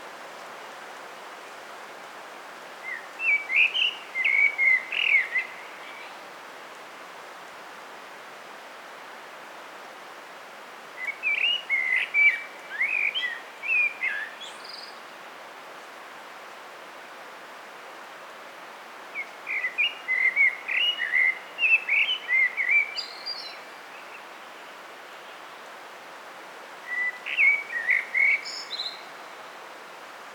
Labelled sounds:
Common Blackbird (Turdus merula)
- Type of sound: song